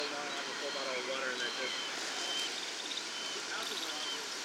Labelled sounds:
Peregrine Falcon (Falco peregrinus)
- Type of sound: begging call, call, flight call
- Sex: male
- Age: juvenile
- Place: Haute-Isle, Val-d'Oise, Île-de-France, France
- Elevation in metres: 60
- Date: 2020-05-31 17:00